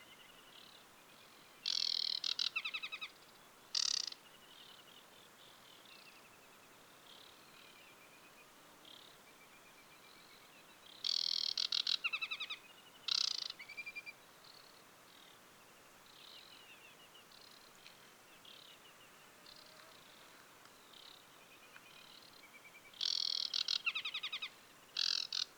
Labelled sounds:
Aquatic Warbler (Acrocephalus paludicola)
- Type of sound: song